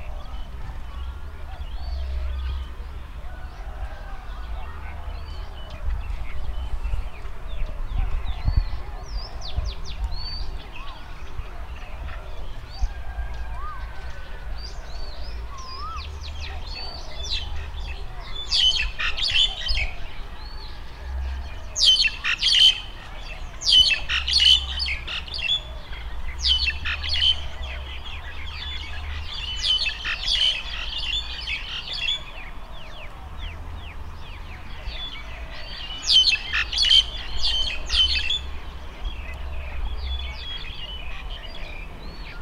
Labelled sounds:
Common Myna (Acridotheres tristis)
- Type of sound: song